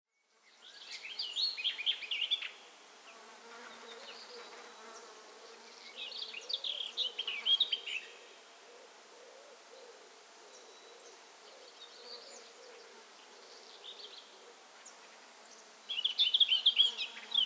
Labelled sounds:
Hume's Whitethroat (Curruca althaea)
- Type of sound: song
- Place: Khakestar, Razavi Khorasan Province, Iran
- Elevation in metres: 1600
- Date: 2022-05-02 09:45